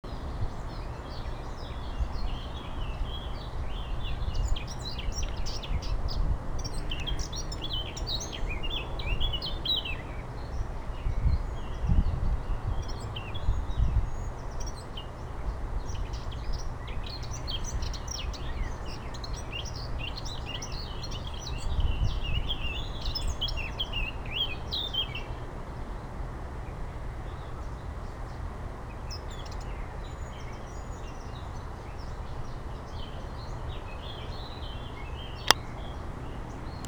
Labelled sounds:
Eurasian Blackcap (Sylvia atricapilla)
- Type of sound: song
- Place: Simferopol, Ukraine
- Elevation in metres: 260
- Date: 2018-04-17 15:30